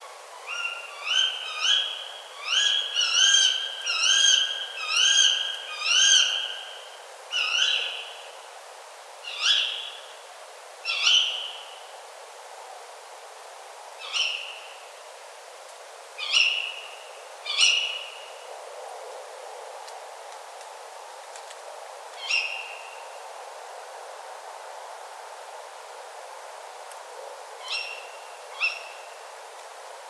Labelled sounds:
Tawny Owl (Strix aluco)
- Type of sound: call
- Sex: female
- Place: Augsburg-Siebenbrunn - KrKoWie, Germany
- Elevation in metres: 490
- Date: 2012-10-20
- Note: in mixed forest -- sound was trapped habi: 'KrKoWi 2'